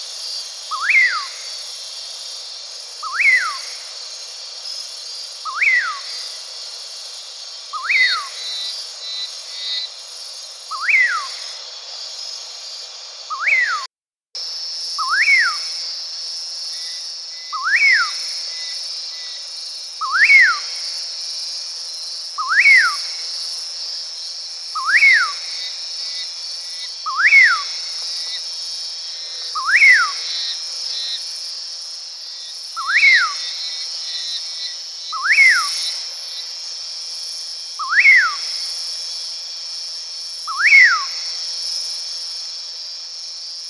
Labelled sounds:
Pauraque (Nyctidromus albicollis)
- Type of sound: song
- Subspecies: albicollis
- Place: 7 km west of Lita, Esmeraldas, Ecuador
- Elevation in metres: 750
- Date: 2001-04-06 00:00